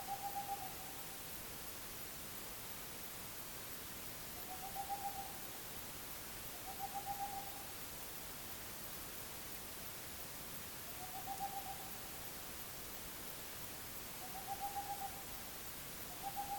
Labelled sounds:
Boreal Owl (Aegolius funereus)